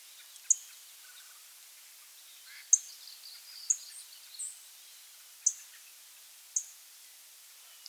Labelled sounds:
Orange-crowned Warbler (Leiothlypis celata)
- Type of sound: call
- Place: Boulder, Boulder County, Colorado, United States
- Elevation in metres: 1600
- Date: 2015-10-25 07:23
- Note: This is the typical one-syllable "chip note" of the Orange-crowned Warbler, U-shaped, like an up-side down Swamp Sparrow